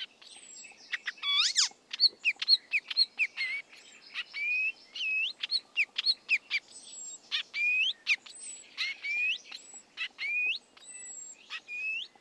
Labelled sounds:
Icterine Warbler (Hippolais icterina)
- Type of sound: song